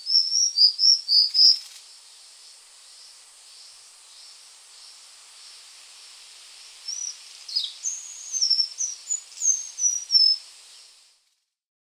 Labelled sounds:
White-gorgeted Flycatcher (Anthipes monileger)
- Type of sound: song